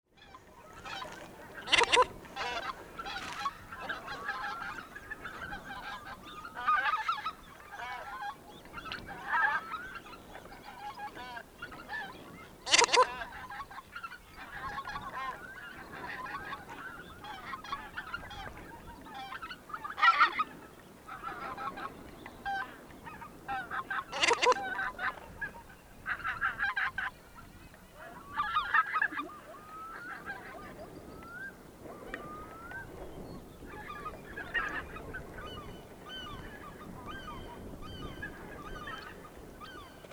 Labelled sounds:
Baikal Teal (Sibirionetta formosa)
- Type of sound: call
- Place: Lena Delta -- Ross's Gull breeding island, Sakha Republic, Russian Federation
- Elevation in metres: 0
- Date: 2017-06-30 13:30
- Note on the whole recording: Natural vocalization; calls from the same male as in XC380274, given immediately after the rain ended. eBird list here